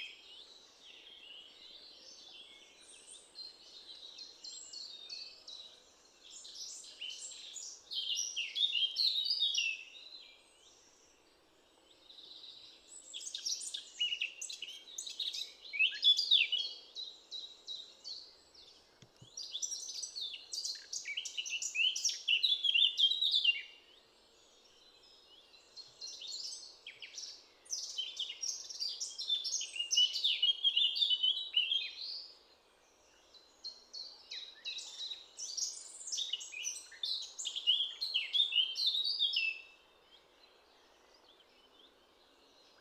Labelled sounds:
Eurasian Blackcap (Sylvia atricapilla)